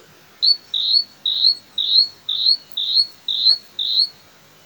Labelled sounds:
Dalat Bush Warbler (Locustella idonea)
- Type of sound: song
- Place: Ho Tuyen Lam, Da Lat, Vietnam
- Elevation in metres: 1400
- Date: 2023-02-28 16:00